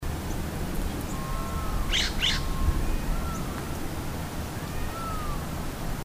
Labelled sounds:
California Scrub Jay (Aphelocoma californica)
- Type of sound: call
- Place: Rancho Palos Verdes, Los Angeles County, California, United States
- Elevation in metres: 260
- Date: 2015-08-05 09:00